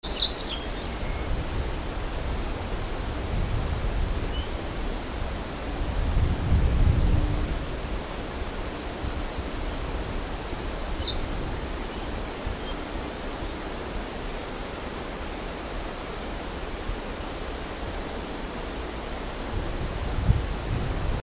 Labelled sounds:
Broad-winged Hawk (Buteo platypterus)
- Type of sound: call
- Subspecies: platypterus
- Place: Cherohala Skyway, Huckleberry Knob, Nantahala National Forest, North Carolina, United States
- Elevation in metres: 1650
- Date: 2011-05-29
- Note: A pair flying over the bald